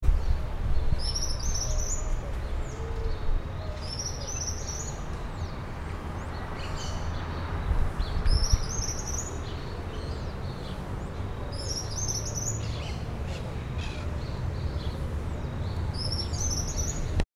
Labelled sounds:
Tropical Kingbird (Tyrannus melancholicus)
- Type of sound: call
- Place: Iporá, State of Goiás, Brazil
- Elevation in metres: 600
- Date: 2019-07-05 7:56
- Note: In a square with Erika C. Soares Valadão and Gabriela A. Marçal Franco